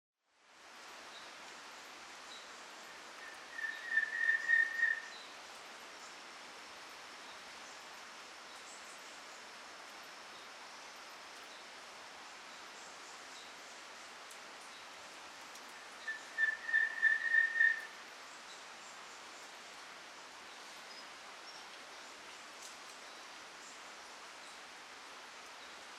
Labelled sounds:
Black Pitohui (Melanorectes nigrescens)
- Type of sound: call
- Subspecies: meeki
- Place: Bilbilokabip, Ok Tedi headwaters, Western Province, Papua New Guinea
- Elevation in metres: 1800
- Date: 2013-02-19 14:45
- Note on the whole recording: Sounds are clearer and closer in the last half of this bite. Some noise reduction applied to this one